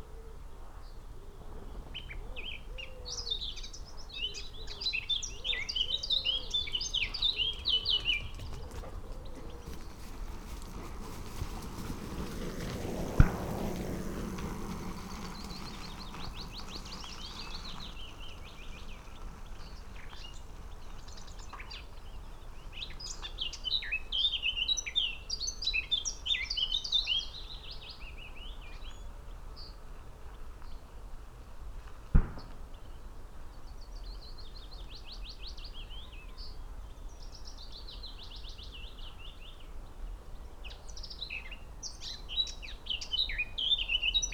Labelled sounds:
Eurasian Blackcap (Sylvia atricapilla)
- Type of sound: song